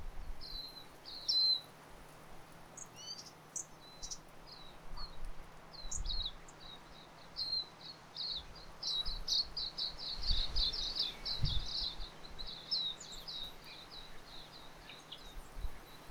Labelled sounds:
Silvereye (Zosterops lateralis)
- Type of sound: call
- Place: Bear Gully Campground, Australia
- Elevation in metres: 10
- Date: 2024-01-31 11:00